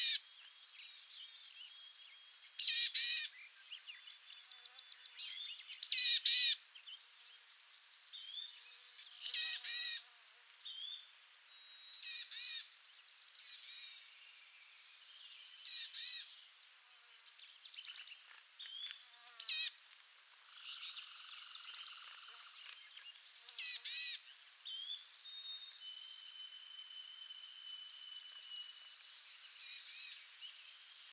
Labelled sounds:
Boreal Chickadee (Poecile hudsonicus)
- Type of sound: call